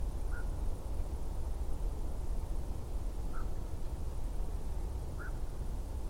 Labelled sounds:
Black-crowned Night Heron (Nycticorax nycticorax)
- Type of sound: nocturnal flight call
- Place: bernissart, Belgium
- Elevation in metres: 20
- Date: 2020-08-08 02:00
- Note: Sounds trap EM172 + ZOOM H5. + 10 dB, HP Filter 750Hz -6dB